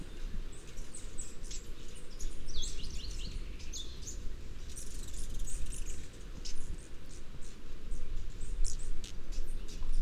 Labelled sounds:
Ruby-topaz Hummingbird (Chrysolampis mosquitus)
- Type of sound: call, song
- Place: Finca El trinfo, Vereda El Triunfo, Honda, Tolima, Colombia
- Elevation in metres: 300
- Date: 2015-10-21 09:16
- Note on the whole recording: Cerca viva en matriz de potrero, cerca de 15 a 20 individuos en un árbol florecido